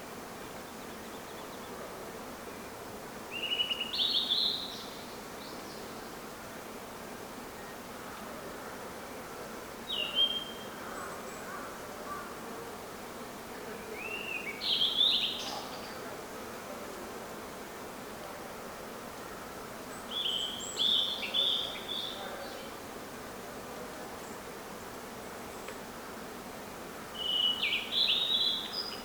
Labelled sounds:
Yellow-rumped Flycatcher (Ficedula zanthopygia)
- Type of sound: song